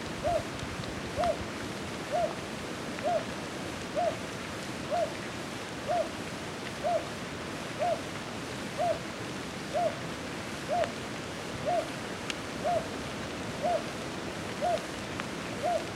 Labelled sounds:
Jocotoco Antpitta (Grallaria ridgelyi)